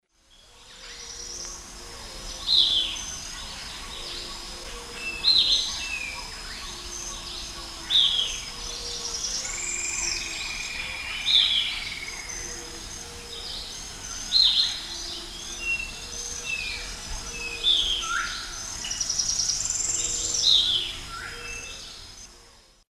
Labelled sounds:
Grey-breasted Flycatcher (Lathrotriccus griseipectus)
- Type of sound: dawn song
- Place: Manabí: "Tito Santos Biological Station", Ecuador
- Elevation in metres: 250
- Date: 2003-01-30 06:45